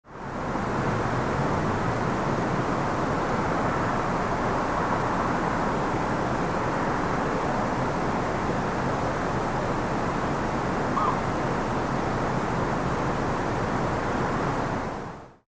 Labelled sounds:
Eurasian Bittern (Botaurus stellaris)
- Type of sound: flight call, nocturnal flight call
- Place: Helsinki, Helsinki, Uusimaa, Finland
- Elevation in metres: 40
- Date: 2018-10-16 23:10